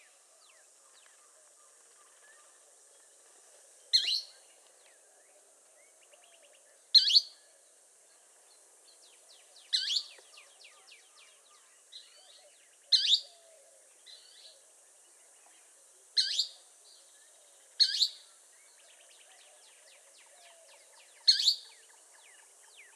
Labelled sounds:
Thick-billed Kingbird (Tyrannus crassirostris)
- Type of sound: call